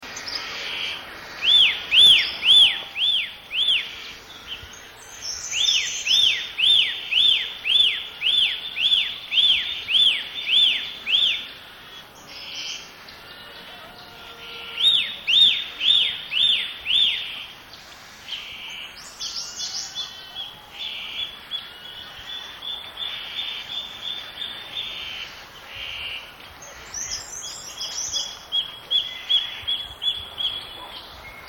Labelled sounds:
Himalayan Cutia (Cutia nipalensis)
- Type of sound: song
- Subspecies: nipalensis
- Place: Lava, Darjeeling, West Bengal, India
- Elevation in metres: 700
- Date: 2003-04-15 08:30